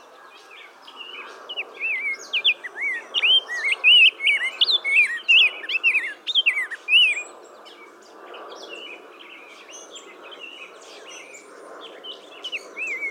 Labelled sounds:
Rose-breasted Grosbeak (Pheucticus ludovicianus)
- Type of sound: song